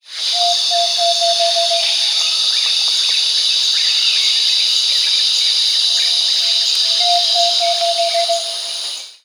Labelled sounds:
Yellow-spotted Barbet (Buccanodon duchaillui)
- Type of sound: song
- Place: Kakum NP (walkway), Ghana
- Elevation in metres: 220
- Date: 2014-04-15 11:30
- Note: Edge of secondary forest, west of the main entrance to the national park